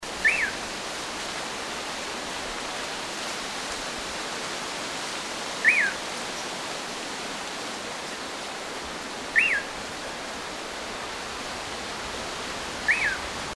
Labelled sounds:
Long-tailed Manakin (Chiroxiphia linearis)
- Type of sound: call
- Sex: female
- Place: La Ensenada, Costa Rica
- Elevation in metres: 10
- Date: 2014-01-17 09:30